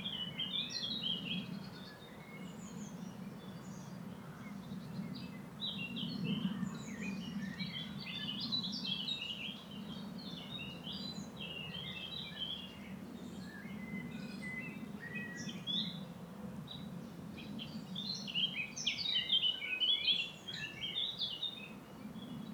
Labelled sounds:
Eurasian Blackcap (Sylvia atricapilla)